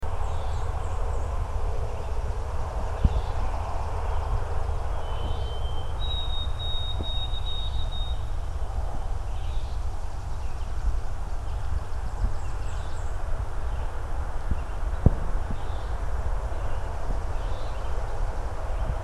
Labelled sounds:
White-throated Sparrow (Zonotrichia albicollis)
- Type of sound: call, song
- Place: Wood Buffalo (near Fort McMurray), Division No. 16, Alberta, Canada
- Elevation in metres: 260
- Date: 2013-06-17 05:00